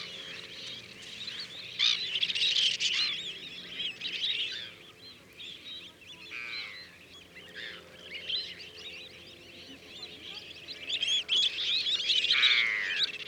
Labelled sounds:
Dunlin (Calidris alpina)
- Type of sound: alarm call
- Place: Andernos-les-Bains, Gironde, Nouvelle-Aquitaine, France
- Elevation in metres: 0
- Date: 2022-11-26 09:00